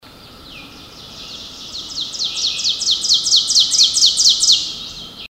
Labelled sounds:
Ovenbird (Seiurus aurocapilla)
- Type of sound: song
- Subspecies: aurocapilla
- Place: Schoolhouse Gap Trail, Great Smoky Mountains National Park, Tennessee, United States
- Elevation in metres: 500
- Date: 2012-05-02
- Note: Two birds countersinging